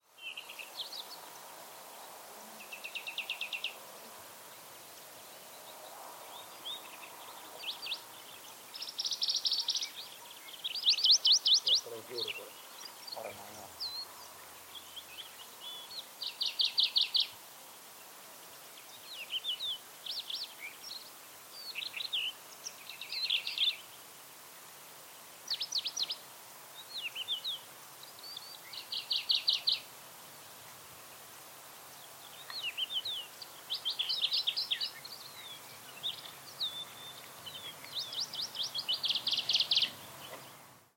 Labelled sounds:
Dusky Warbler (Phylloscopus fuscatus)
- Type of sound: song
- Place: Glubokaya, Shelekhovsky District, Irkutskaya oblast', Russian Federation
- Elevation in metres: 850
- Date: 2019-06-09 09:00